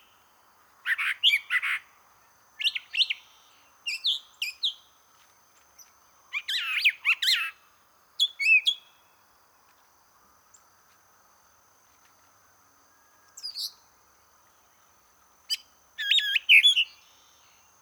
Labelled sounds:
Brown Thrasher (Toxostoma rufum)
- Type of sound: song